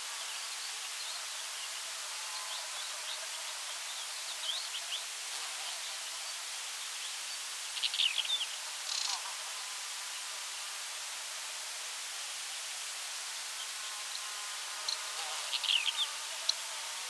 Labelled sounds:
Western Black-eared Wheatear (Oenanthe hispanica)